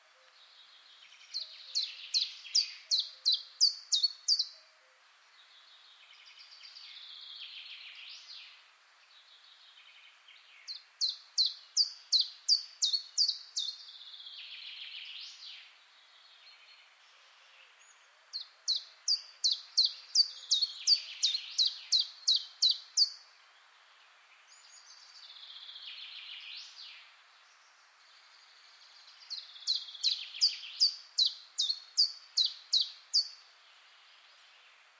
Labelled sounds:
Common Chiffchaff (Phylloscopus collybita)
- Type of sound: song
- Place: Feltre, Belluno, Veneto, Italy
- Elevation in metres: 220
- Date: 2015-05-02 11:00